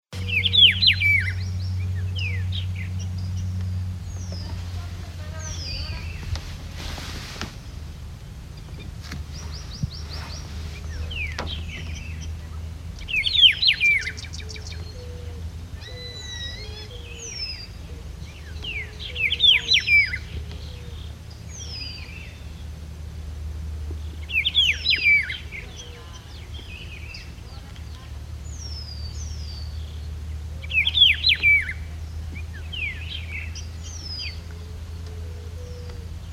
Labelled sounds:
Rufous-browed Peppershrike (Cyclarhis gujanensis)
- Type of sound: song
- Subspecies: virenticeps
- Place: Manabí: 2 km WNW La Segua, Ecuador
- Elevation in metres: 10
- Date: 2021-03-25 09:15